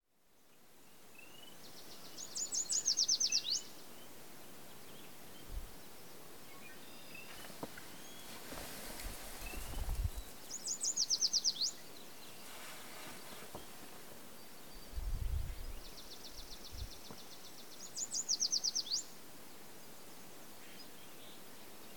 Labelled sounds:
American Yellow Warbler (Setophaga aestiva)
- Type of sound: song
- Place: Corraville, Prince Edward Island, Canada
- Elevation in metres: 20
- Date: 2021-05-23 06:31